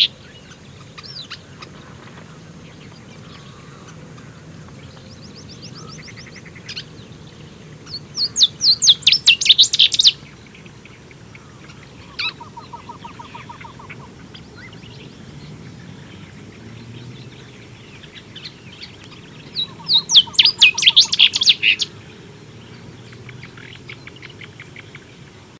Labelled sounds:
Chestnut-throated Seedeater (Sporophila telasco)